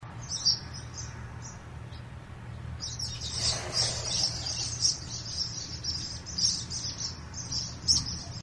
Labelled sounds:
Cut-throat Finch (Amadina fasciata)
- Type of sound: call
- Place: Hoedspruit, South Africa
- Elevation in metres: 520
- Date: 2010-07-22 10:00
- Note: Flock of about 20 birds